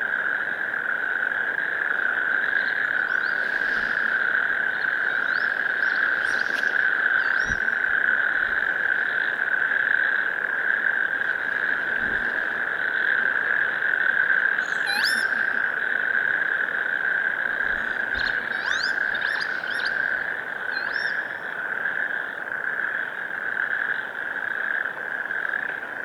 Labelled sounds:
Natterjack Toad (Epidalea calamita)